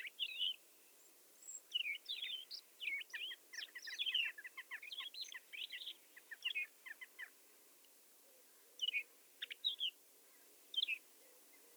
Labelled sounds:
Lapland Longspur (Calcarius lapponicus)